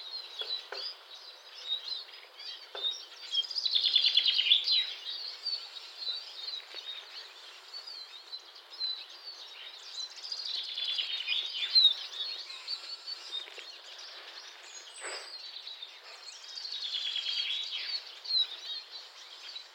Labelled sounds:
Eurasian Siskin (Spinus spinus)